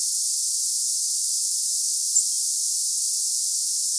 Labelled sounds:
Chipping Sparrow (Spizella passerina)
- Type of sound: nocturnal flight call
- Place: Rahway, Union County, New Jersey, United States
- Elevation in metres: 10
- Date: 2021-04-20 01:00